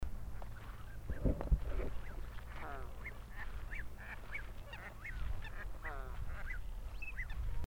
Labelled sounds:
Andean Flamingo (Phoenicoparrus andinus)
- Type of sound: call
- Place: A 4 km al SW de Abra Pampa, Jujuy, Argentina
- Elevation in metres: 3500
- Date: 2012-02-13 13:00